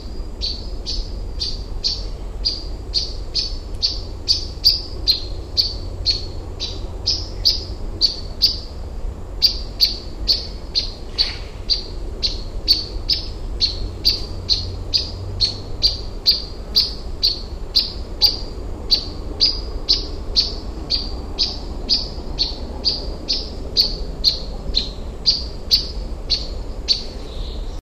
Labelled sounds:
European Pied Flycatcher (Ficedula hypoleuca)
- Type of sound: call